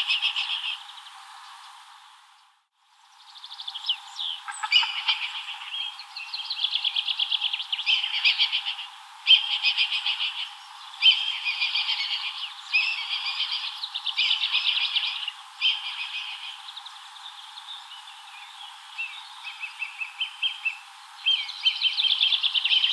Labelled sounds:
Black Kite (Milvus migrans)
- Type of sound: alarm call